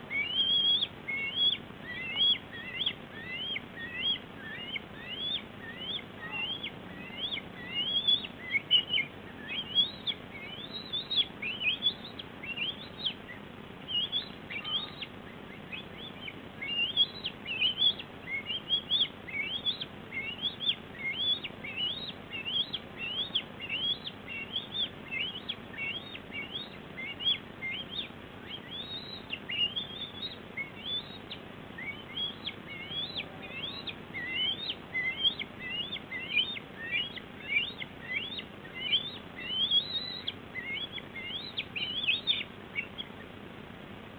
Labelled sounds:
Crested Honey Buzzard (Pernis ptilorhynchus)
- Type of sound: begging call